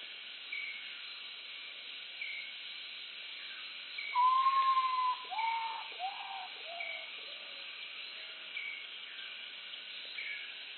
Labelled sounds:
Common Potoo (Nyctibius griseus)
- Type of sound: song